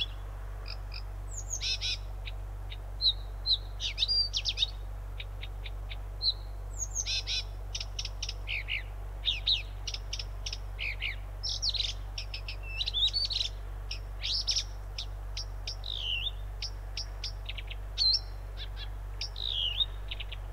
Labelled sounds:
Blyth's Reed Warbler (Acrocephalus dumetorum)